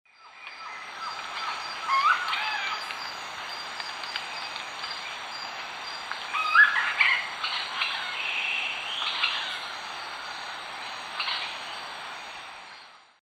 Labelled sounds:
Scaly-breasted Woodpecker (Celeus grammicus)
- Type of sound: call
- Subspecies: verreauxii
- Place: Sucumbíos: Pañacocha, left (n) bank Río Napo, Ecuador
- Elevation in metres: 230